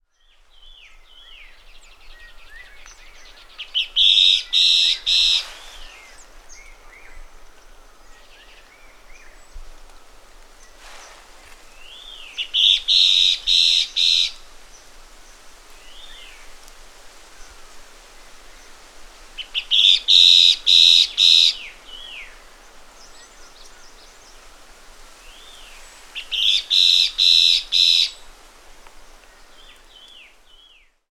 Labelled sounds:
Scaly Laughingthrush (Trochalopteron subunicolor)
- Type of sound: call
- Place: Fakim, Kiphire, Nagaland, India
- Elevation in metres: 2600
- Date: 2015-04-12 09:30
- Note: Range expansion to the South Assam (Naga) Hills. Subsp subunicolor or possible new subspecies to science?